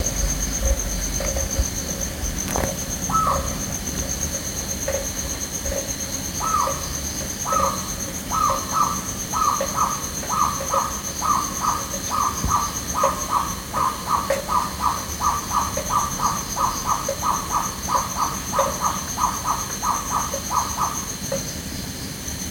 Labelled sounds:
Jungle Owlet (Glaucidium radiatum)
- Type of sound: call
- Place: Mallapuzhassery, Pathanamthitta, Kerala, India
- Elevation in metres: 10
- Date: 2019-10-15 01:30
- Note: A lone bird calling at night. Recorded and processed using Yu Yureka 2/RecForge II/ocenaudio